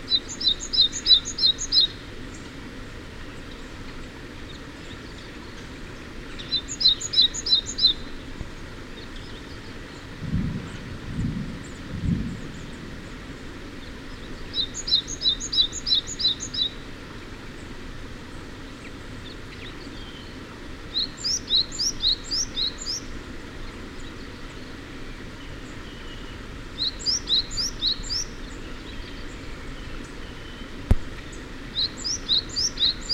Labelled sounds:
Japanese Tit (Parus minor)